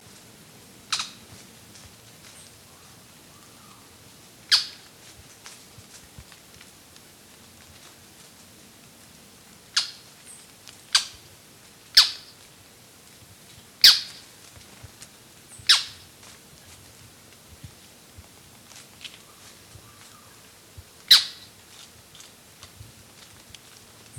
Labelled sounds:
Canebrake Groundcreeper (Clibanornis dendrocolaptoides)
- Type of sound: call
- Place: Serra da Graciosa, Paraná, Brazil
- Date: 2004-08-08 07:45
- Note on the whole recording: ID certainty 100%. (Archiv. tape 333 side A track 10 seq. A)